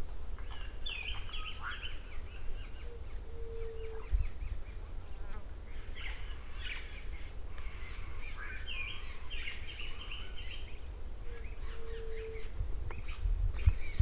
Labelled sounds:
Greenish Schiffornis (Schiffornis virescens)
- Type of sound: song